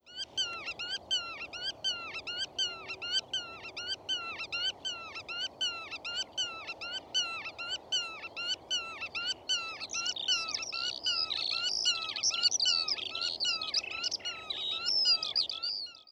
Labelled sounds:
Black-tailed Godwit (Limosa limosa)
- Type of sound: song
- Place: Herculesdammarna, Kristianstad Skåne län, Sweden
- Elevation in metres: 0
- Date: 2019-05-28 06:30